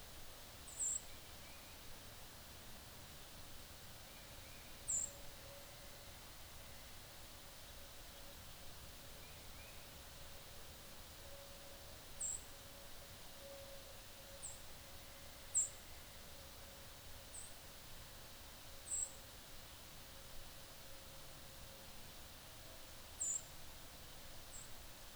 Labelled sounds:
White-throated Sparrow (Zonotrichia albicollis)
- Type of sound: flight call